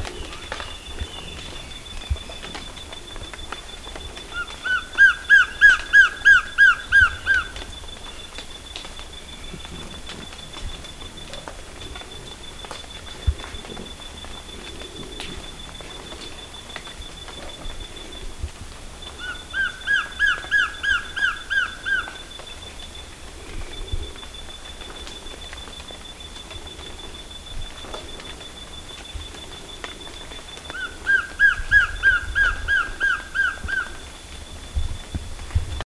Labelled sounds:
White-bearded Antshrike (Biatas nigropectus)
- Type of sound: song